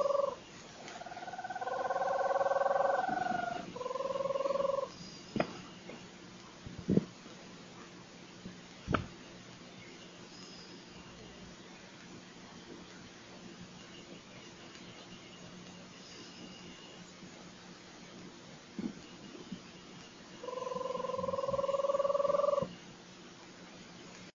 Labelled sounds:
West Peruvian Screech Owl (Megascops roboratus)